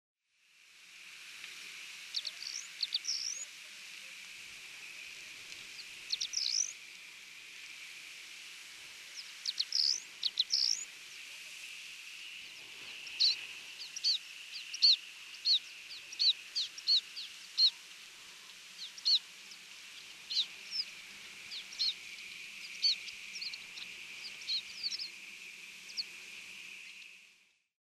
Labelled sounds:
Common Waxbill (Estrilda astrild)
- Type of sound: call, song
- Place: Sululta plain, Ethiopia
- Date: 2015-11-30 10:00